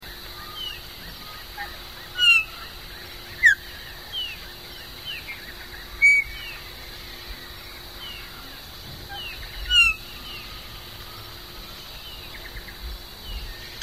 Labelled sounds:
Chopi Blackbird (Gnorimopsar chopi)
- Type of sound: song
- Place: Estancia Las Madres, Santa Cruz, Bolivia
- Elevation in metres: 500
- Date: 1994-03-10 7:00
- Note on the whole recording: All three parts are from the same bird. Consists of three parts, all taped within a timespan of a few minutes. Near the house